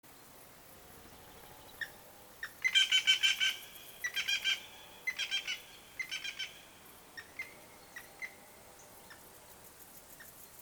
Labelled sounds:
European Green Woodpecker (Picus viridis)
- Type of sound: flight call
- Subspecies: viridis
- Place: Bursak, Ibresinsky District, Chuvashia, Russian Federation
- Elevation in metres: 140
- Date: 2019-09-10 07:00